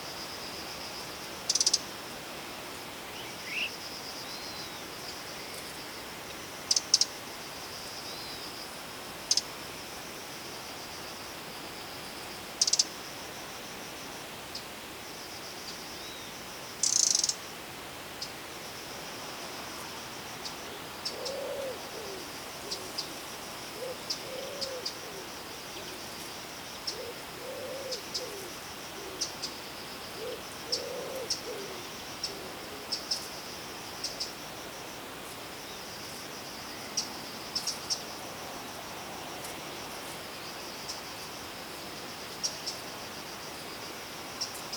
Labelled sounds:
Eurasian Wren (Troglodytes troglodytes)